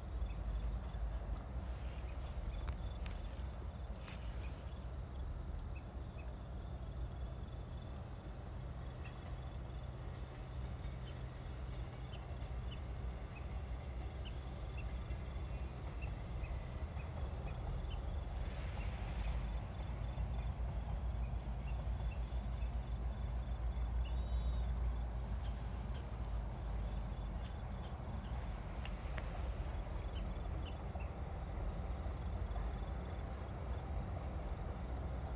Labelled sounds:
Brown-cheeked Rail (Rallus indicus)
- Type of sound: call